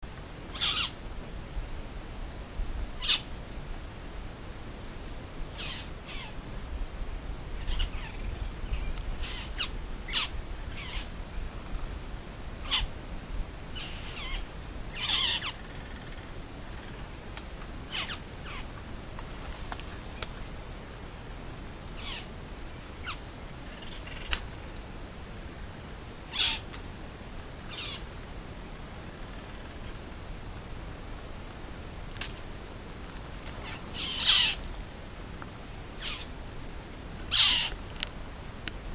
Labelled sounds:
Micronesian Starling (Aplonis opaca)
- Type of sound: call
- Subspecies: aenea
- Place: Guguan, Micronesia
- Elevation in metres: 200
- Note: calls of several birds. previously uploaded under incorrect location